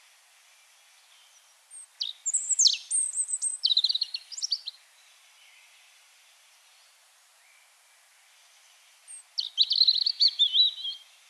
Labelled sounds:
European Robin (Erithacus rubecula)
- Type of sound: song